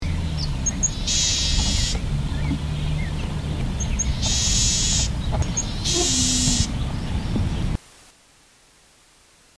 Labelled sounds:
Red-breasted Blackbird (Leistes militaris)
- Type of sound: call
- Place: El Valle de Anton, Cocle, Panama
- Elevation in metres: 100
- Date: 2006-05-07 10:00
- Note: distant male displaying- amplified considerably